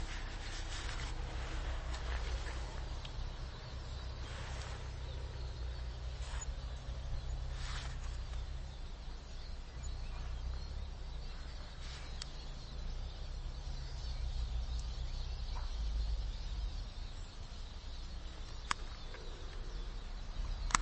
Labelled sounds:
Eurasian Siskin (Spinus spinus)
- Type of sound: call, song
- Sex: female, male
- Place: Gmina Kęty (near Kęty), Powiat oświęcimski, Małopolskie, Poland
- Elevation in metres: 280
- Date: 2021-03-20 14:33